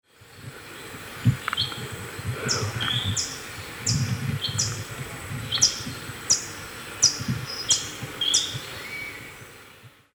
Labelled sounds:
Black-headed Tody-Flycatcher (Todirostrum nigriceps)
- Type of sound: song
- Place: Pichincha: Río Silanche N Simón Bolívar, Ecuador
- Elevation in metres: 480
- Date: 1997-02-12 12:30